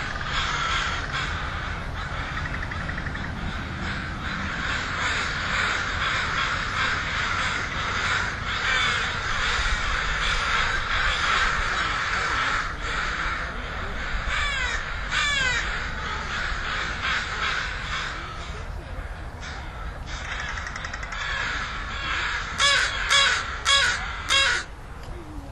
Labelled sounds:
American Crow (Corvus brachyrhynchos)
- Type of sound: call